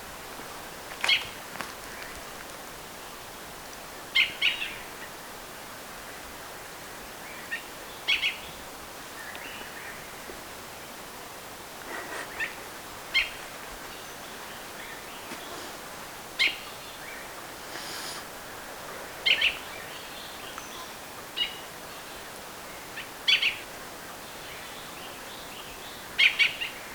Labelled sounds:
Yellow-streaked Greenbul (Phyllastrephus flavostriatus)
- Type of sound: call
- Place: Suni camp, Chita Forest, southern Udzungwa Scarp, Tanzania
- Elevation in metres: 1630
- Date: 2019-07-08 10:46
- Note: Have cut away voices